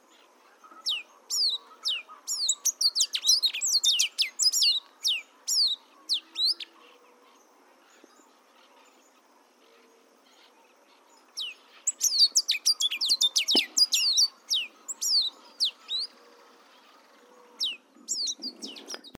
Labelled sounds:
Orinoco Saltator (Saltator orenocensis)